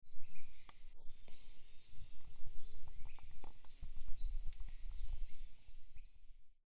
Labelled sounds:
Yellow-olive Flatbill (Tolmomyias sulphurescens)
- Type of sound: call
- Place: San Luis Aguacayo, Cuscatlan, El Salvador
- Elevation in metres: 440
- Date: 2013-02-22
- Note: Amplified recording. Recorded at San Luis Aguacayo